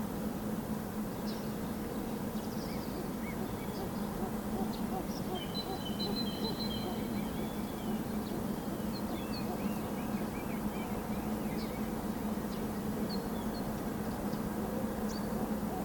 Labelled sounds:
Common Pheasant (Phasianus colchicus)
- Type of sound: song